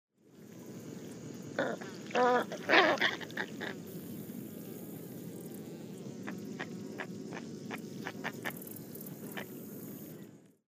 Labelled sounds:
Double-crested Cormorant (Nannopterum auritum)
- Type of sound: call
- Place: Biolab Road, Canaveral National Seashore, Brevard County, Florida, United States
- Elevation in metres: 0
- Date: 2013-08-01 12:02
- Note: from two birds arguing over perch over water